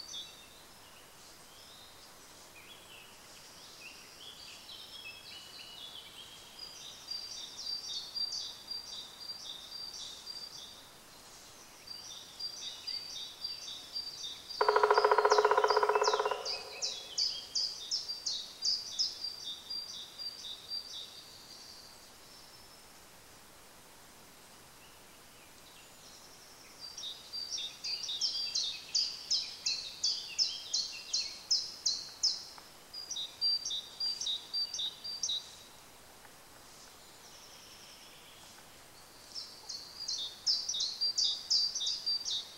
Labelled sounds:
Black Woodpecker (Dryocopus martius)